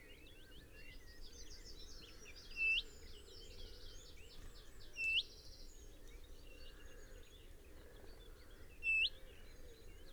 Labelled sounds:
Willow Warbler (Phylloscopus trochilus)
- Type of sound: call
- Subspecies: trochilus
- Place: Ryedale District, (near West Lutton), North Yorkshire, England, United Kingdom
- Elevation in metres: 90
- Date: 2019-06-15 06:23